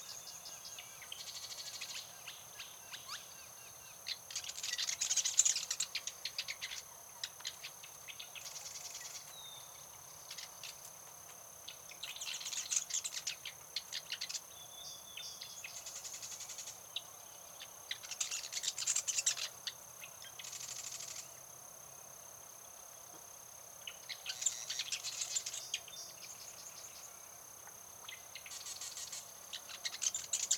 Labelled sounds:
Marsh Wren (Cistothorus palustris)
- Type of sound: subsong